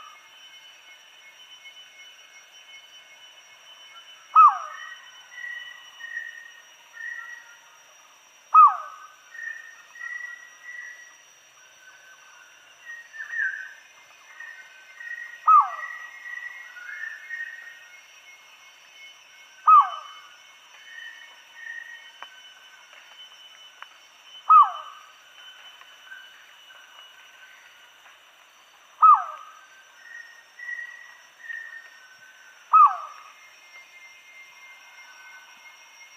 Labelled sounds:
Malayan Banded Pitta (Hydrornis irena)
- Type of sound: song